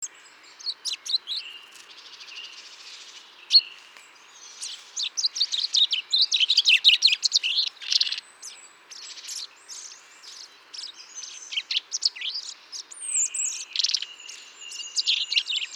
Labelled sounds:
Common Chaffinch (Fringilla coelebs)
- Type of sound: song
- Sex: male
- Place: Bois de Vincennes, Paris, Île-de-France, France
- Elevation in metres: 60
- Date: 2020-02-14 08:30
- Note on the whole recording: seduction songs